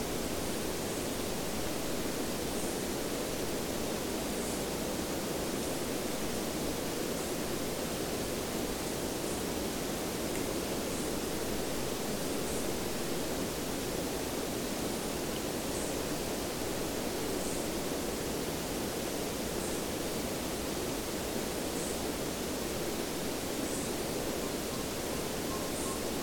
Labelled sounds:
Northern Saw-whet Owl (Aegolius acadicus)